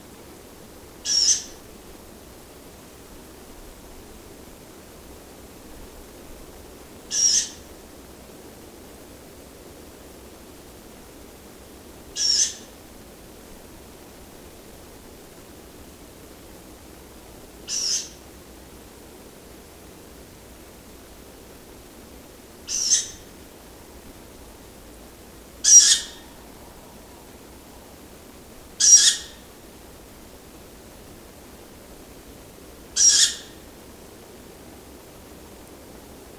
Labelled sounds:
Tawny Owl (Strix aluco)
- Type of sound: begging call